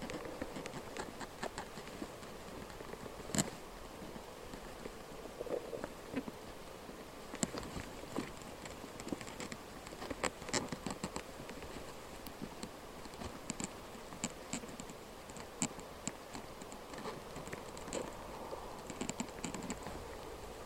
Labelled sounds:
Blakiston's Fish Owl (Bubo blakistoni)
- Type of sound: call